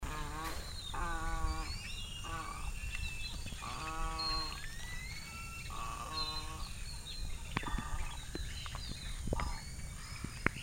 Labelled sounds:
Great Egret (Ardea alba)
- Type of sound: call
- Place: La Ensenada, Santa Bárbara, Honduras
- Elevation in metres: 650
- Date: 2016-02-01 07:00